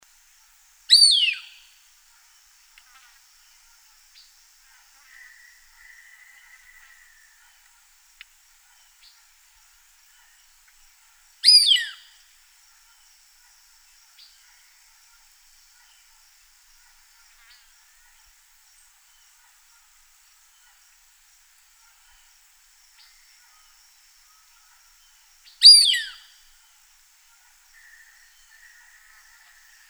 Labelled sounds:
Crane Hawk (Geranospiza caerulescens)
- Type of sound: chamado
- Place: Área 2 - Consultoria Terracal, Guadalupe-PI, Piauí, Brazil
- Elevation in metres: 155
- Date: 2015-03-12 18:05
- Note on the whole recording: remarks:Fotografia_pousado na carnaúba; habitat:Cerrado/Caatinga; recorder:Sony PCM-M10; microphone:Sennheiser ME-066; volume setting:5.; weather:Ensolarado